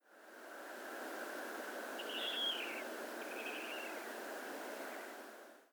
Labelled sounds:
Water Rail (Rallus aquaticus)
- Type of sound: flight call, nocturnal flight call
- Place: Tychy Hetmańska (near Tychy), Tychy, śląskie, Poland
- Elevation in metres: 260
- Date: 2020-04-15 21:04